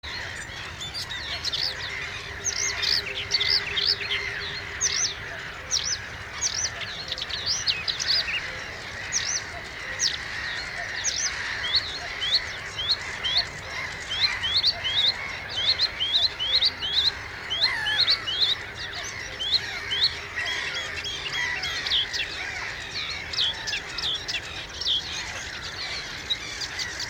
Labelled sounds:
Paddyfield Warbler (Acrocephalus agricola)
- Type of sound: song
- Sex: male
- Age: adult
- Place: Poretskiy Rayon, Chuvashia, Russian Federation
- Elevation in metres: 80
- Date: 2019-05-23 09:00
- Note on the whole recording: date and species Corrected from photo